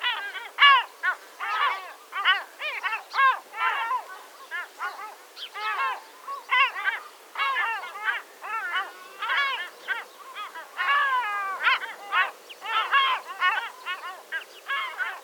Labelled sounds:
Yellow-legged Gull (Larus michahellis)
- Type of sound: call
- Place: Montiano, Grosseto, Italy
- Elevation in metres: 150
- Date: 2008-03-09 09:00
- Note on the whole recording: a big flock is hunting for insects in flight